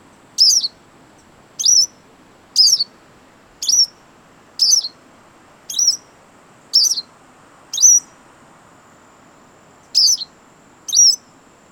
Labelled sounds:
Tepui Wren (Troglodytes rufulus)
- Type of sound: song